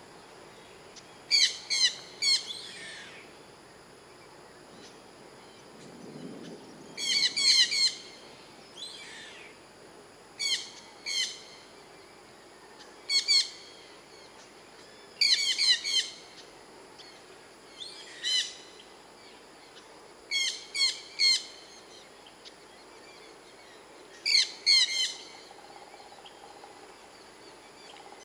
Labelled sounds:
Jandaya Parakeet (Aratinga jandaya)
- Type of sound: call